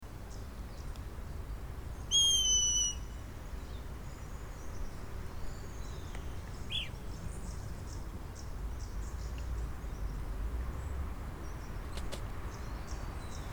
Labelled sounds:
Harris's Hawk (Parabuteo unicinctus)
- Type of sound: call
- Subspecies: harrisi
- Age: juvenile
- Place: Imbabura: Lago San Pablo, Ecuador
- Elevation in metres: 2835
- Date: 2022-09-06 10:53